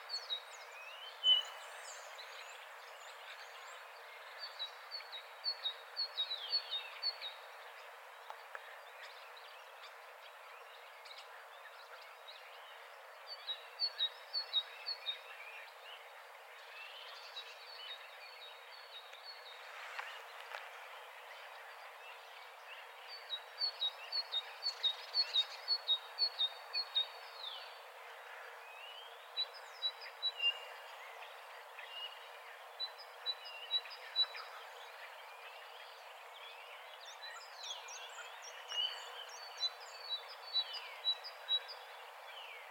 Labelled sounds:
Great Tit (Parus major)
- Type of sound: song